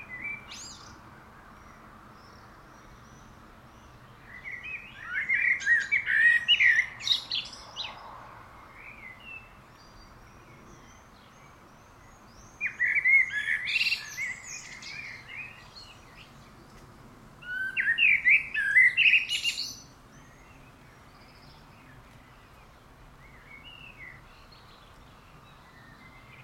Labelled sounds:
Common Blackbird (Turdus merula)
- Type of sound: song